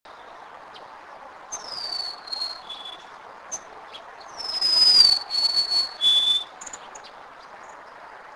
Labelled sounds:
Golden-crowned Sparrow (Zonotrichia atricapilla)
- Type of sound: song
- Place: Davis, CA, United States
- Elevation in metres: 15
- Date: 2010-11-04 07:30
- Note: 3-note song; 2 different birds